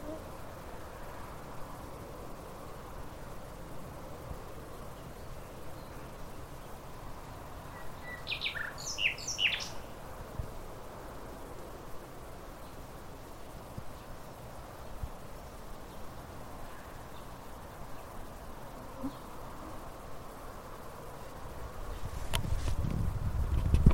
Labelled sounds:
Common Nightingale (Luscinia megarhynchos)
- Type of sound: song